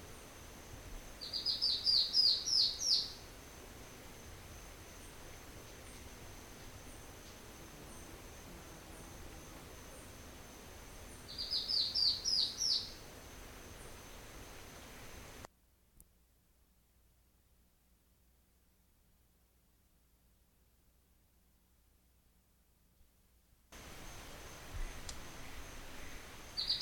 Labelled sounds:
Black-throated Antbird (Myrmophylax atrothorax)